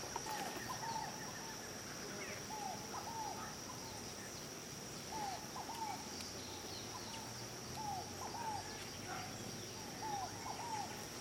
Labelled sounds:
Scaled Dove (Columbina squammata)
- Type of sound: song
- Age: adult
- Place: Feliz Natal, Mato Grosso, Brazil
- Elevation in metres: 340
- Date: 2023-02-22 8:47
- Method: in the hand